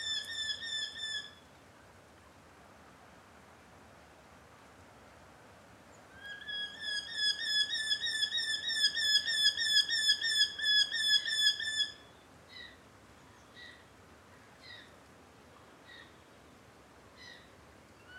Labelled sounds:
Eurasian Hobby (Falco subbuteo)